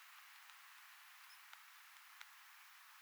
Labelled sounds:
Eurasian Coot (Fulica atra)
- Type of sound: nocturnal flight call
- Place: Waltenheim, Haut-Rhin, Grand Est, France
- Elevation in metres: 280
- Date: 2020-05-15 04:10